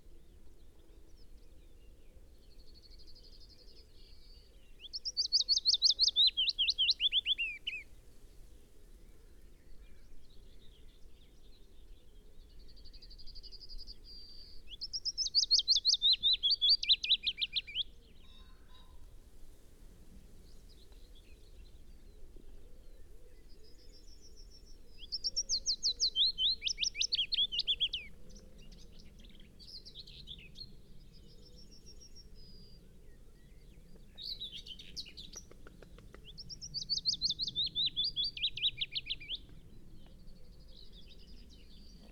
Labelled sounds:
Willow Warbler (Phylloscopus trochilus)
- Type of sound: song